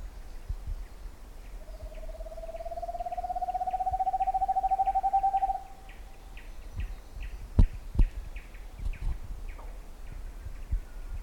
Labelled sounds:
Undulated Antpitta (Grallaria squamigera)